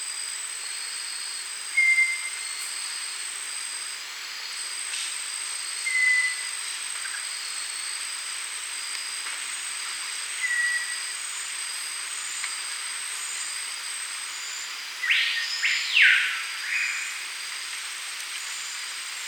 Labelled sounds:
Southern Nightingale-Wren (Microcerculus marginatus)
- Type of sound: song